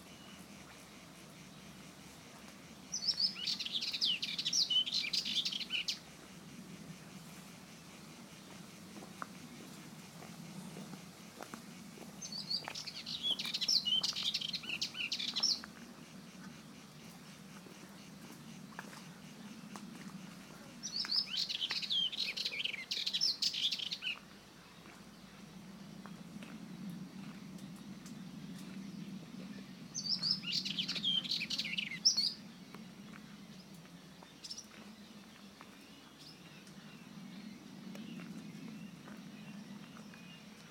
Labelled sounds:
Sardinian Warbler (Curruca melanocephala)
- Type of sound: song